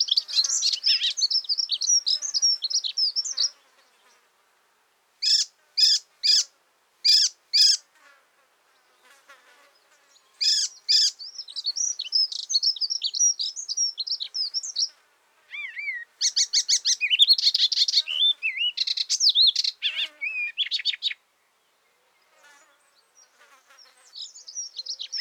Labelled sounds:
Icterine Warbler (Hippolais icterina)
- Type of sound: song